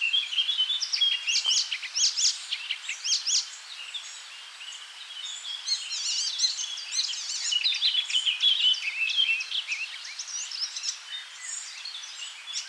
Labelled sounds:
Icterine Warbler (Hippolais icterina)